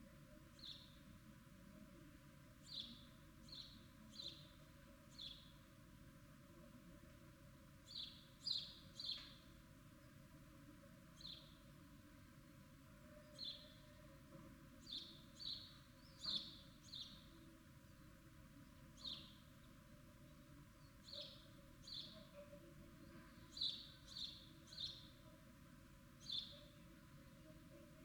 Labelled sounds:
House Sparrow (Passer domesticus)